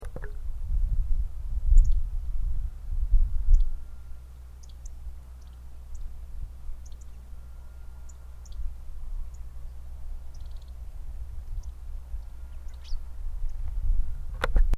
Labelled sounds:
Yellowhammer (Emberiza citrinella)
- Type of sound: call
- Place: Great Britain (near Gamrie), Aberdeenshire, Scotland, United Kingdom
- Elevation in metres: 100
- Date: 2019-10-31 08:30
- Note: Calls from three birds in coastal gorse